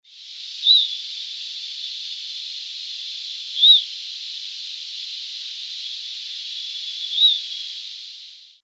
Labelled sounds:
Crested Black Tyrant (Knipolegus lophotes)
- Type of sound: song
- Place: Serrania de los Caracoles, Maldonado, Uruguay
- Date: 2003-08-18